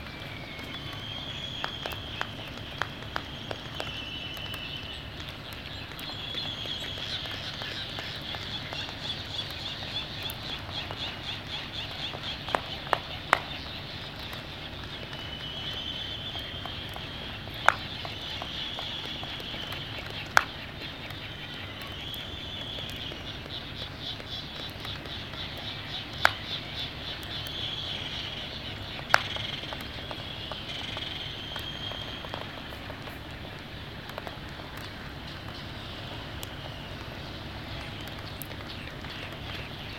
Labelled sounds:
Laysan Albatross (Phoebastria immutabilis)